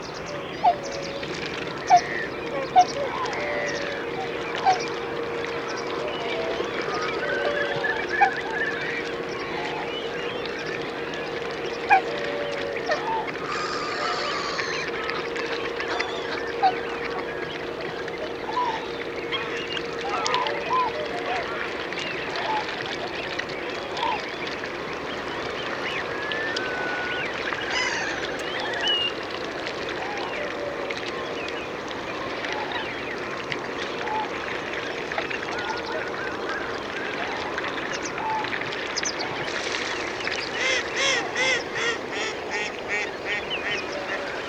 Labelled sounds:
Tundra Swan (Cygnus columbianus)
- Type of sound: call
- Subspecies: bewickii
- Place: Arrondissement de Bar-sur-Aube (near Radonvilliers), Aube, Grand Est, France
- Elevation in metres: 140
- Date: 2022-01-01 08:00